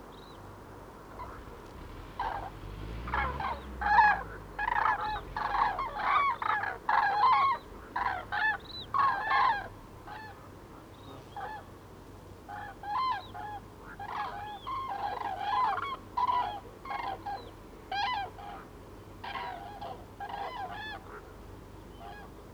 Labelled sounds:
Common Crane (Grus grus)